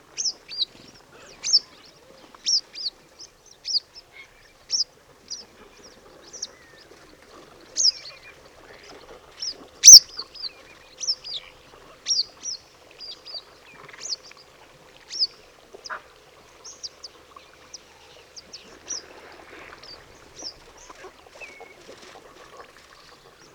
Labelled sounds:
Western Yellow Wagtail (Motacilla flava)
- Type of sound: flight call
- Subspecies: leucocephala
- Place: Durgun, Khovd, Mongolia
- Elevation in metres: 1200
- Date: 2022-09-03 09:00